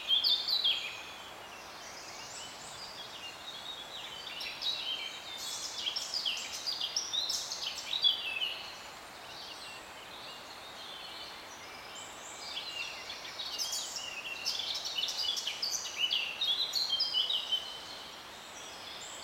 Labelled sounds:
Eurasian Blackcap (Sylvia atricapilla)
- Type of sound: song